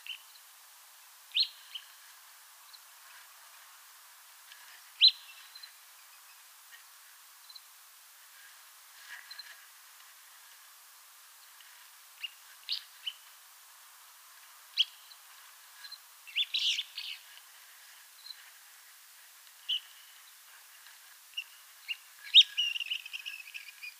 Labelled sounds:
Willow Flycatcher (Empidonax traillii)